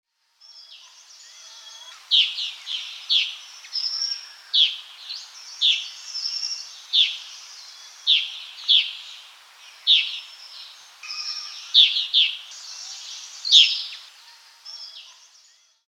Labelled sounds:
Whiskered Yuhina (Yuhina flavicollis)
- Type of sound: call
- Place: Namling, Bhutan
- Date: 1998-04-18